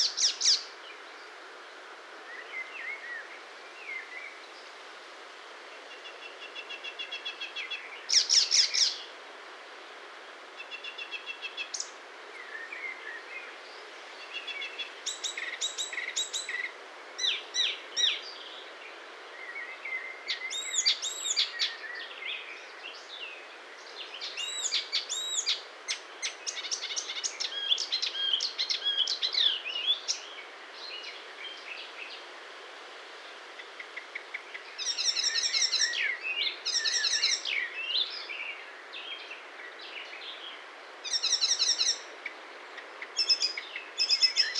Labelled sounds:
Icterine Warbler (Hippolais icterina)